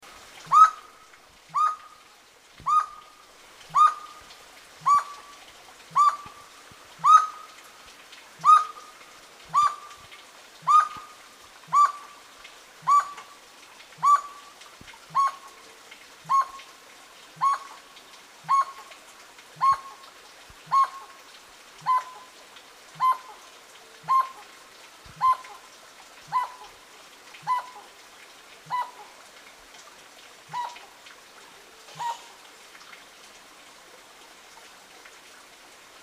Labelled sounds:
Slaty-breasted Wood Rail (Aramides saracura)
- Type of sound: call
- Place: Caraça Sanctuary Private Reserve, Catas Altas, Minas Gerais, Brazil
- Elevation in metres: 1300
- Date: 2015-08-09 08:30